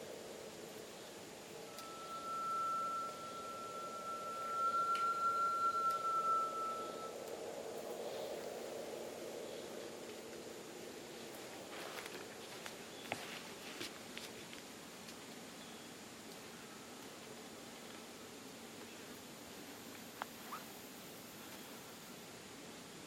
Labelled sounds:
Brazilian Tinamou (Crypturellus strigulosus)
- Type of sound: song
- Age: adult
- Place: Sinop, Mato Grosso, Estrada Clotilde, Brazil
- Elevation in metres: 380
- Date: 2023-02-17 17:27
- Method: in the hand